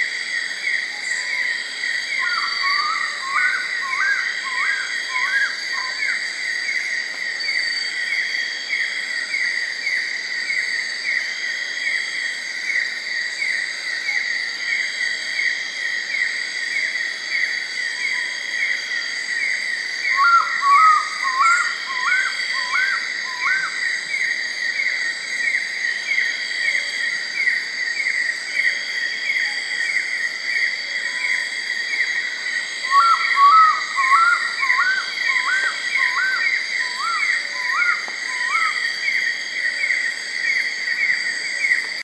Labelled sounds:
Oriental Bay Owl (Phodilus badius)
- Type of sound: song